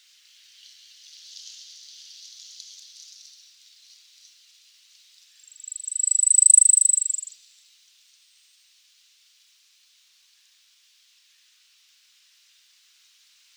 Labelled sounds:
Blackpoll Warbler (Setophaga striata)
- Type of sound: song